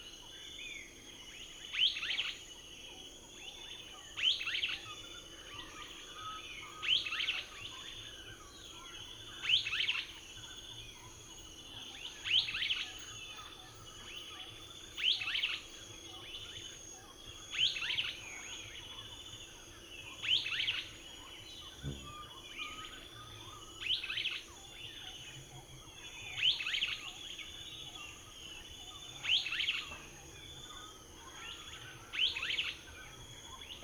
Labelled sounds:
Streaked Flycatcher (Myiodynastes maculatus)
- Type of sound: song